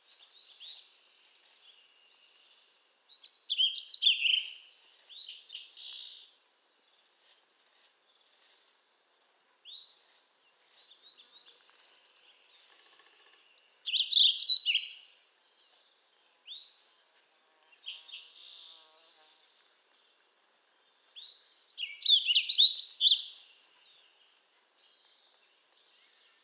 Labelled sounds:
Warbling Vireo (Vireo gilvus)
- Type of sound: song